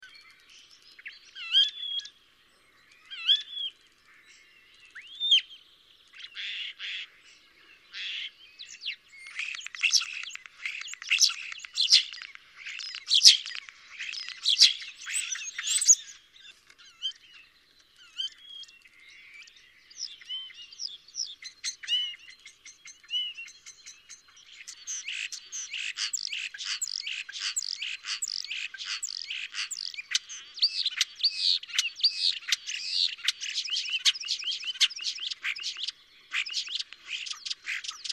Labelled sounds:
Common Starling (Sturnus vulgaris)
- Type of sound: song
- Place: Källedalen, Fröstorp, Tibro, Västergötland, Sweden
- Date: 2006-04-23